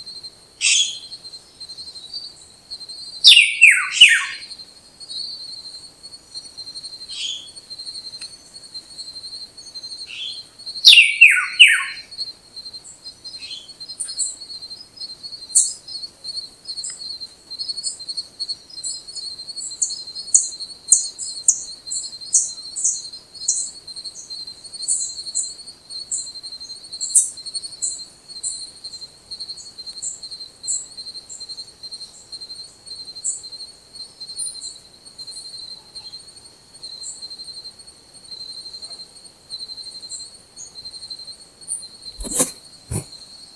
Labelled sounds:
Rosy Thrush-tanager (Rhodinocichla rosea)
- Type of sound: duet